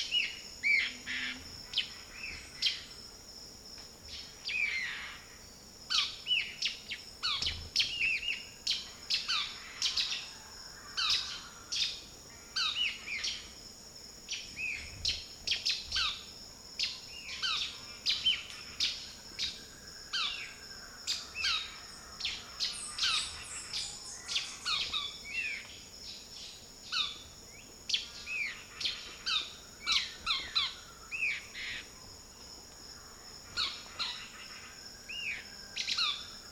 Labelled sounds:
Black-chinned Antbird (Hypocnemoides melanopogon)